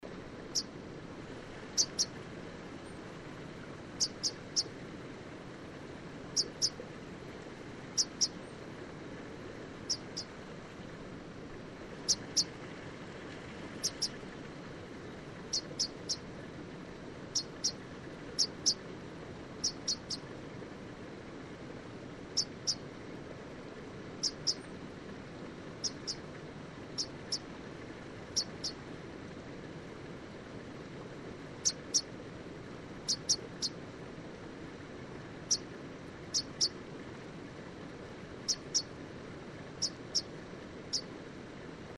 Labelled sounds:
Himalayan Beautiful Rosefinch (Carpodacus pulcherrimus)
- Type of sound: call
- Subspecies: argyrophrys
- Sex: female, male
- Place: Kanda Shan Pass, China
- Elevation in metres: 4300
- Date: 2017-07-05 09:00